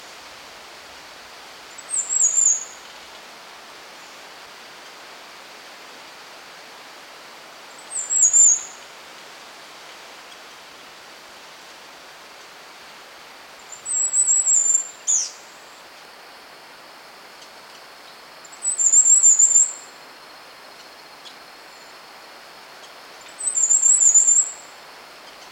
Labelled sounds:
Yellow-breasted Warbler (Phylloscopus montis)
- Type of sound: call, song
- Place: Sabah (near Ranau), Bahagian Pantai Barat, Sabah, Malaysia
- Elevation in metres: 1600
- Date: 1982-11-02 09:00
- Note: Two or three birds in middle storey of forest at 1600m